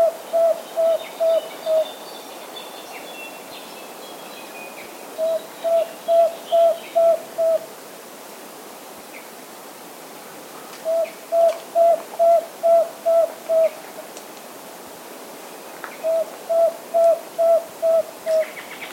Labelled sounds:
Whiskered Screech Owl (Megascops trichopsis)
- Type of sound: song